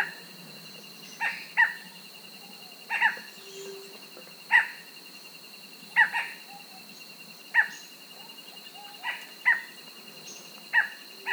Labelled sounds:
Barred Forest Falcon (Micrastur ruficollis)
- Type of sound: call